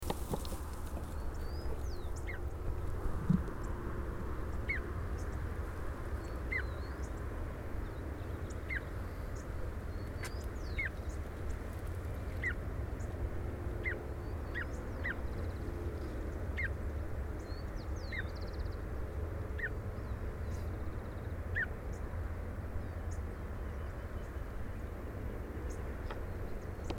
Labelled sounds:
Dot-winged Crake (Laterallus spiloptera)
- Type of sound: 'Pw' call
- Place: Rio Luján (Reserva Otamendi), Campana, Prov. Buenos Aires, Argentina
- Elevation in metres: 18
- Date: 2010-10-15 10:34
- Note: RPB. Seen